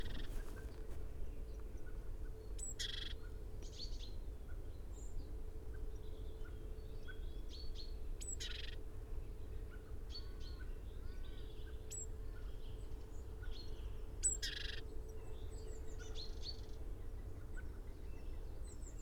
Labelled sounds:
Eurasian Blue Tit (Cyanistes caeruleus)
- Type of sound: call
- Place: Ryedale District (near West Lutton), North Yorkshire, England, United Kingdom
- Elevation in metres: 100
- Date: 2017-02-14 07:38